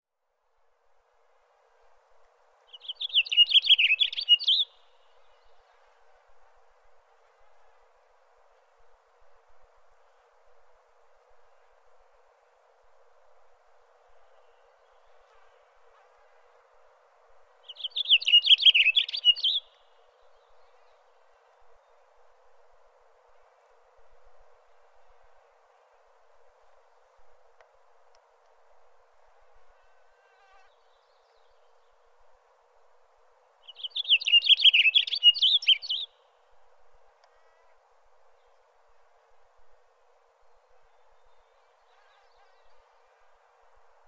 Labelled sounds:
Cassin's Finch (Haemorhous cassinii)
- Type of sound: song
- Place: May Lake, Yosemite NP, California, United States
- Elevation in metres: 1645
- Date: 2008-06-30 18:04